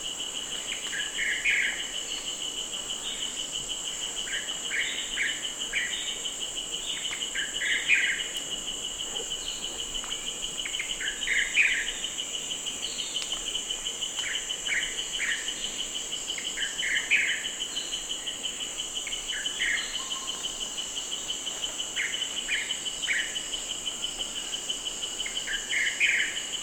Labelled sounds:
Yellow-bearded Greenbul (Criniger olivaceus)
- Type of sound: song